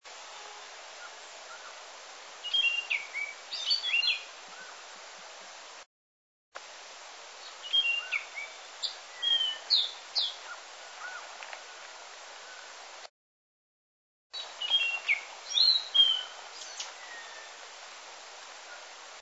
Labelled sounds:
Andean Slaty Thrush (Turdus nigriceps)
- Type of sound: song
- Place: Siberia cloud forest, Bolivia